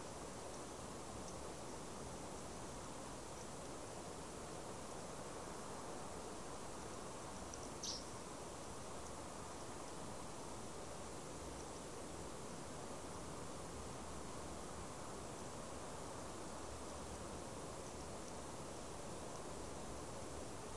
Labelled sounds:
Cetti's Warbler (Cettia cetti)
- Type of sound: song